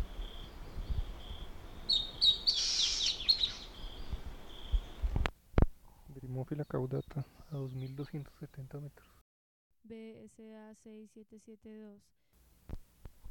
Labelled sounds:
Streak-headed Antbird (Drymophila striaticeps)
- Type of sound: song